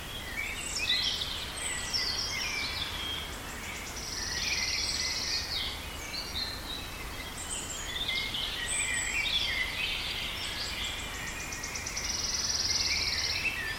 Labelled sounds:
Wood Warbler (Phylloscopus sibilatrix)
- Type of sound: song
- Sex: male
- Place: Stockholm, Stockholm Municipality, Stockholms län, Sweden
- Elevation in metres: 20
- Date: 2016-05-16 20:00
- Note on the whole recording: Extract from larger recording. This was the clearest section, requiring only the removal of a few clicks and some short sections where the sound of my clothing can be heard as I was walking along. The majority of the recording is untouched. No Filters, Equalization or Noise Reduction has been applied. No notes were kept of the weather conditions, but I remember it being a fine, dry, spring evening. On this occasion, the bird was not seen